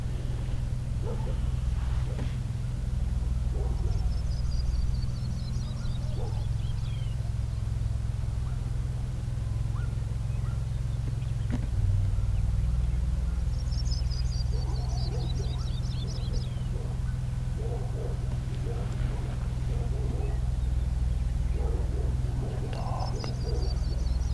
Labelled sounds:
Sprague's Pipit (Anthus spragueii)
- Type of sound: song
- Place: Cut Bank, Glacier County, Montana, United States
- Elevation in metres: 1100
- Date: 2015-05-07 13:02